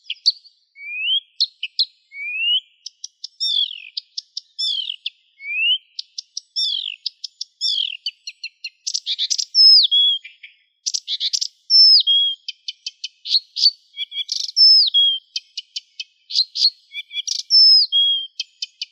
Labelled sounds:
Blyth's Reed Warbler (Acrocephalus dumetorum)
- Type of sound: song